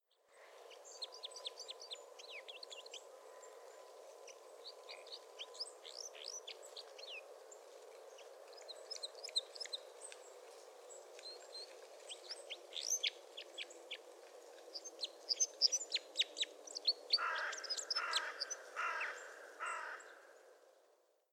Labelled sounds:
Red Crossbill (Loxia curvirostra)
- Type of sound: song
- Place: Thetford Forest Park, United Kingdom
- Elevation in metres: 40
- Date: 2019-01-04 10:00